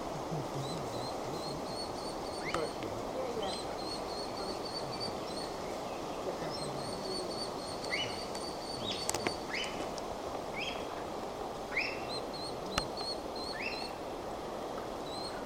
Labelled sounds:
Banded Kestrel (Falco zoniventris)
- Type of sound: call
- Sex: female, male
- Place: Mahajanga Province; Ankarafantsika National Park, Madagascar
- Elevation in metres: 180
- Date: 2016-11-09 09:30
- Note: Pair calling near the nest, which is apparently formerly used by Frances's Sparrowhawk. I had not seen the kestrel here before